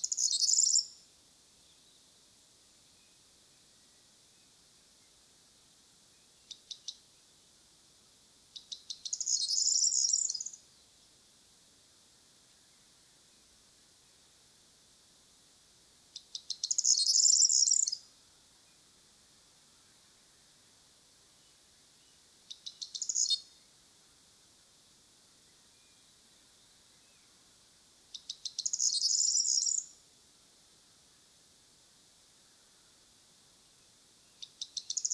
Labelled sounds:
Corn Bunting (Emberiza calandra)
- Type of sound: song